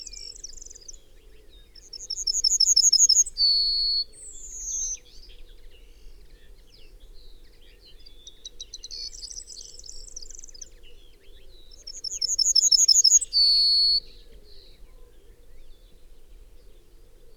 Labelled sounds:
Yellowhammer (Emberiza citrinella)
- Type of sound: song
- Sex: male
- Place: Ryedale District (near Helperthorpe), North Yorkshire, England, United Kingdom
- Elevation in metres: 80
- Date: 2011-07-03 04:47